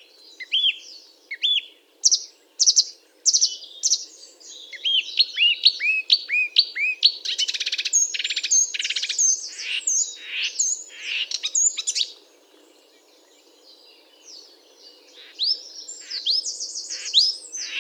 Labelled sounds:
Marsh Warbler (Acrocephalus palustris)
- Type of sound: song